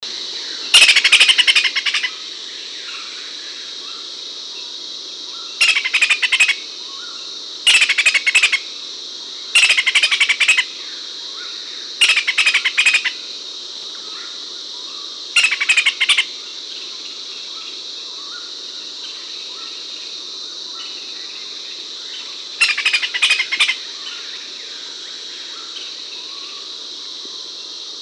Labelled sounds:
Bay Woodpecker (Blythipicus pyrrhotis)
- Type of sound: call
- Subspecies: pyrrhotis
- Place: Yongkala side-valley, Bhutan
- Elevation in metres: 1500
- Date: 2019-11-14 07:22